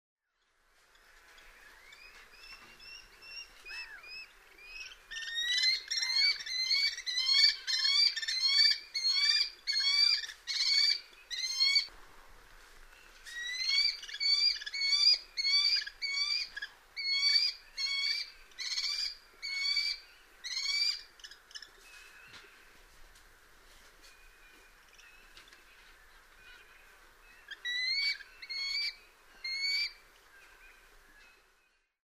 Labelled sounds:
Red-footed Falcon (Falco vespertinus)
- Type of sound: call
- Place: Korghalzyn, Kazakhstan
- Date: 2023-05-28 15:00